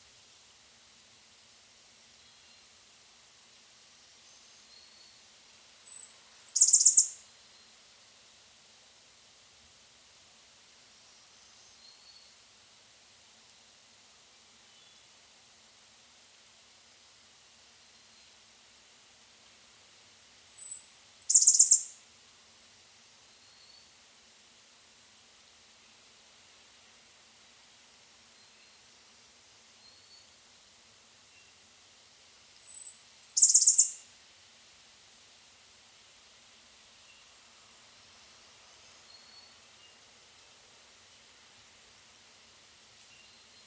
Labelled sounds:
Blackburnian Warbler (Setophaga fusca)
- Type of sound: song